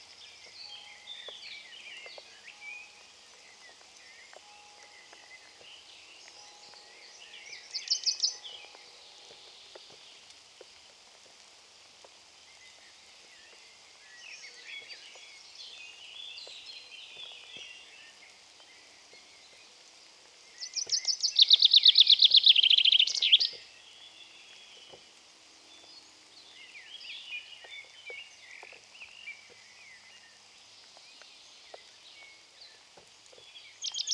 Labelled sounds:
Common Chaffinch (Fringilla coelebs)
- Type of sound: song